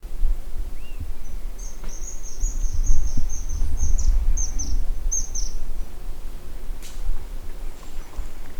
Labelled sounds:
Black-capped Tyrannulet (Phyllomyias nigrocapillus)
- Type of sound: song
- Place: Serranía de Sucuncuca, Miraflores, Boyacá, Colombia
- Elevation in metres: 2400
- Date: 2019-05-04 10:24